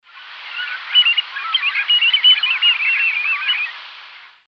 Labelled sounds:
American Golden Plover (Pluvialis dominica)
- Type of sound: song
- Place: San Javier, Santa Fe, Argentina
- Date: 2005-11-03